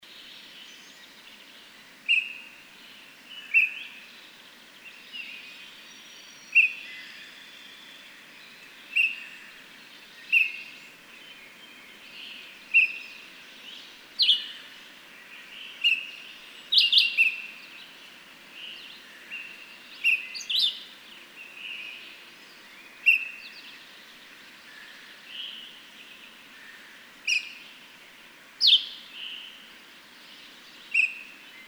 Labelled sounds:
Baltimore Oriole (Icterus galbula)
- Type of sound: song
- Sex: male
- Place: Lower Moreland (near Bryn Athyn), Montgomery County, Pennsylvania, United States
- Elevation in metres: 50
- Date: 2014-05-12 07:00